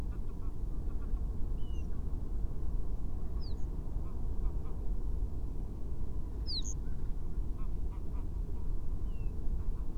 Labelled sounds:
Horned Lark (Eremophila alpestris)
- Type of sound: flight call
- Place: Tzummarum, Waadhoeke, Friesland, Netherlands
- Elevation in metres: 0
- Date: 2023-12-01 10:30